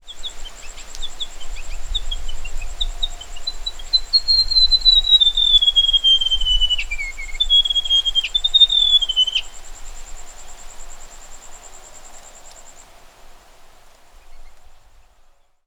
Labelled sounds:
White-throated Gerygone (Gerygone olivacea)
- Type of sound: song
- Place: Normanton, Carpentaria Shire, Queensland, Australia
- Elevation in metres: 30
- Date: 2013-04-28 09:00